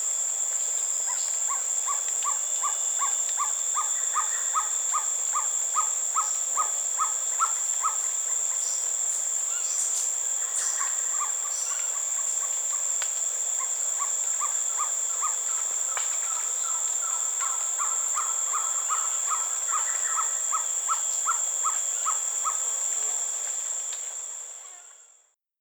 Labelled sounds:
Amazonian Trogon (Trogon ramonianus)
- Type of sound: song
- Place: Reserva Natural Palmarí, Rio Javarí, AM, Brazil
- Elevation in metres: 80
- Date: 2018-10-22 08:30